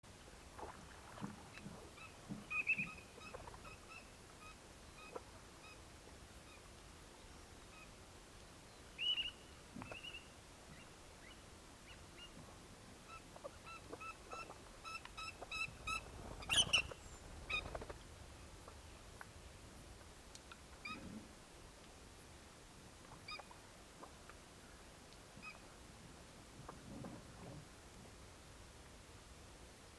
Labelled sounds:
Terek Sandpiper (Xenus cinereus)
- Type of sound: begging call, call
- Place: Vorotynsky District, Nizhny Novgorod Oblast, Russian Federation
- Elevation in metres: 60
- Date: 2020-08-03 07:30